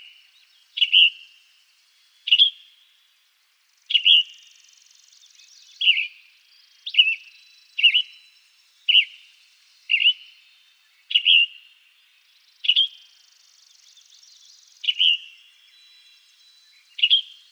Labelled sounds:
Western Tanager (Piranga ludoviciana)
- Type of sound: song